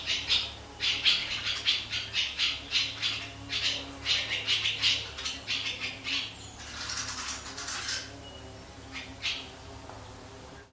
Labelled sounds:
Barn Swallow (Hirundo rustica)
- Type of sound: song
- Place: Notre-Dame-de-l'Île-Perrot, Vaudreuil-Soulanges Regional County Municipality, Quebec, Canada
- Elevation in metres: 20
- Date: 2013-05-04 18:30